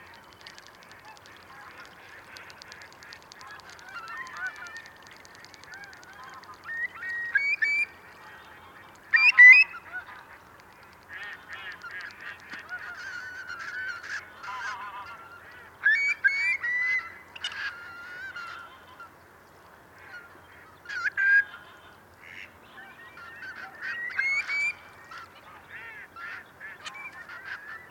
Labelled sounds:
Eurasian Curlew (Numenius arquata)
- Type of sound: call